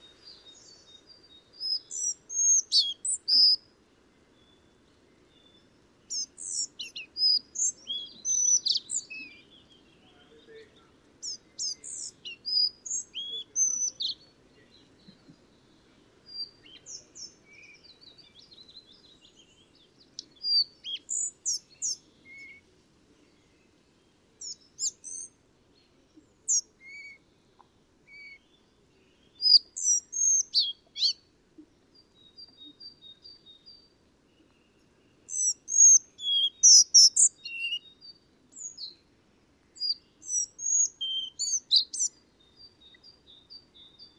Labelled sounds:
Collared Flycatcher (Ficedula albicollis)
- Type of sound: song
- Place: Beijershamn, Öland, Sweden
- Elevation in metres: 0
- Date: 2019-05-17 11:00